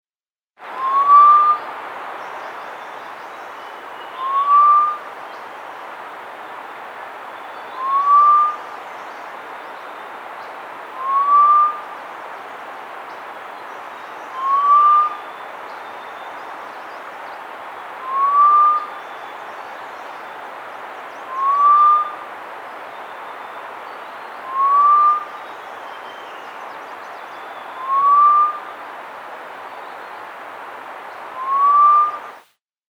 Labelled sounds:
Hill Partridge (Arborophila torqueola)
- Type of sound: song
- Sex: male
- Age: adult
- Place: below Gasa, Bhutan
- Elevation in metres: 2200
- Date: 1994-05-24 07:00